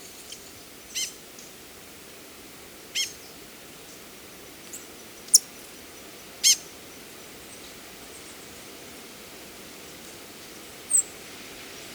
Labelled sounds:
Rufous-headed Tanager (Hemithraupis ruficapilla)
- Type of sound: call